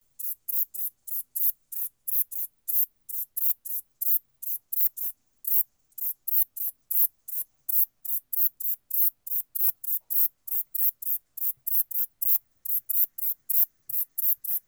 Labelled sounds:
Ephippiger diurnus
- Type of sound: calling song
- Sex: male
- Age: adult
- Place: Posbank, Netherlands
- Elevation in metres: 90
- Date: 1993-09-11
- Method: studio recording
- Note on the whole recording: 2m,roep, 25cm, in bak+lamp, 26°C, setting:4